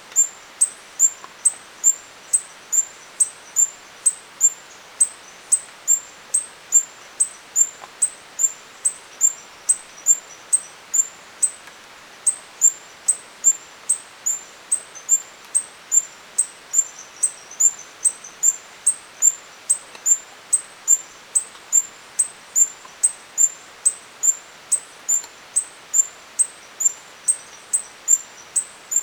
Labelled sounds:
Tawny-bellied Hermit (Phaethornis syrmatophorus)
- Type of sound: call